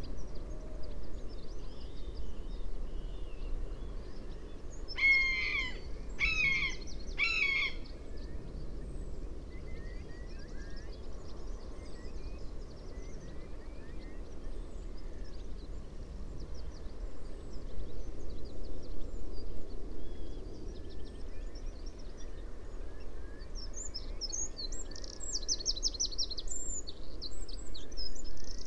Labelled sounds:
Common Buzzard (Buteo buteo)
- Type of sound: call